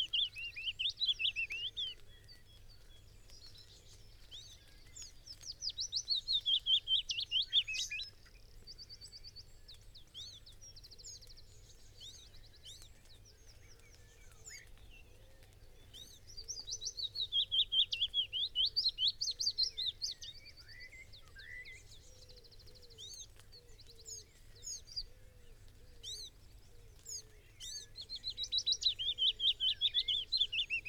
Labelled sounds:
Willow Warbler (Phylloscopus trochilus)